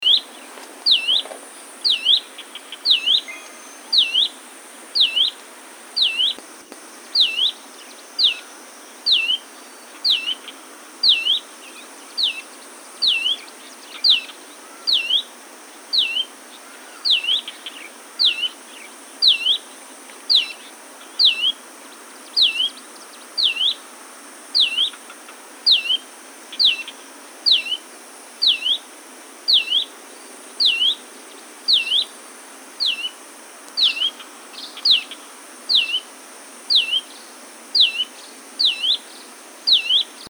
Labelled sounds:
Brown Prinia (Prinia polychroa)
- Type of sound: call
- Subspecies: polychroa
- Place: Gunung Halimun National Park, Java, Indonesia
- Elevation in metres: 1000
- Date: 2012-11-05 11:45
- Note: Calling in a tea estate adjacent to the forest